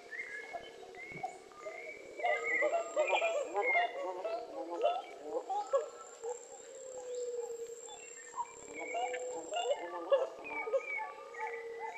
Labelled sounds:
Black-tailed Trogon (Trogon melanurus)
- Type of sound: song